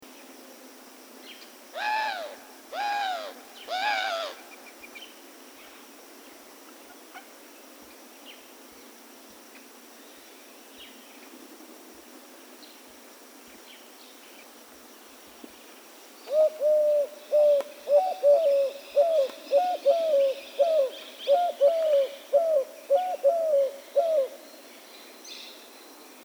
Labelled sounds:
Eurasian Collared Dove (Streptopelia decaocto)
- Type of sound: flight call, song
- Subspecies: decaocto
- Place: Melghat Tiger Reserve, Maharashtra, India
- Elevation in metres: 650
- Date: 2013-01-31 16:05